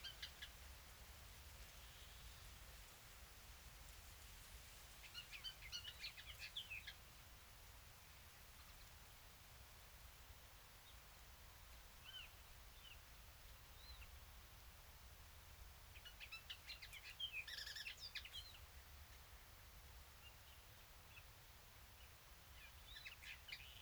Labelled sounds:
Common Linnet (Linaria cannabina)
- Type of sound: song